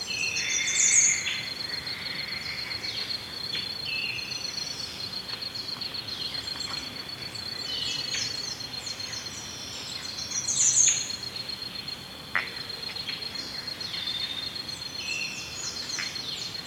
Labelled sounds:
White-lored Warbler (Myiothlypis conspicillata)
- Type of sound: song